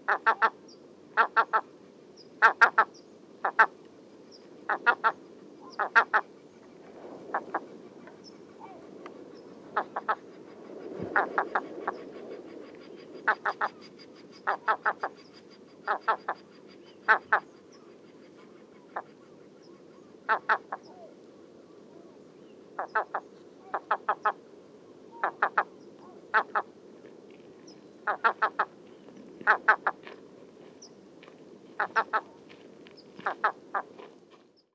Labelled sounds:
Great Black-backed Gull (Larus marinus)